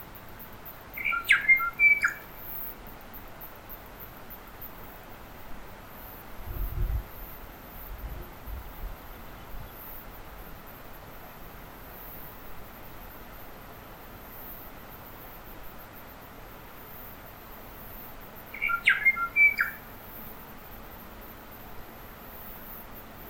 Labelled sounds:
New Zealand Bellbird (Anthornis melanura)
- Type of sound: call
- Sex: male
- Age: adult
- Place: Marlborough District, Marlborough, New Zealand
- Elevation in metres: 20
- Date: 2020-11-15 09:30